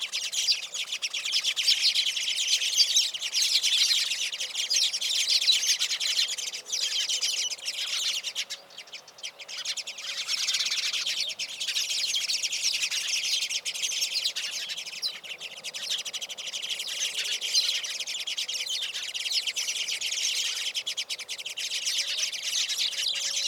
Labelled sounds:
Spanish Sparrow (Passer hispaniolensis)
- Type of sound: call